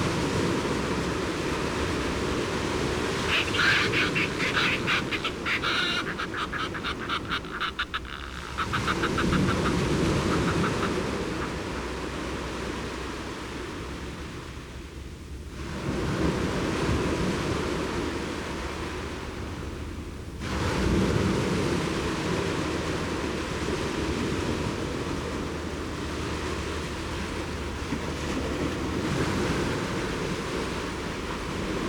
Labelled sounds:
Northern Fulmar (Fulmarus glacialis)
- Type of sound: call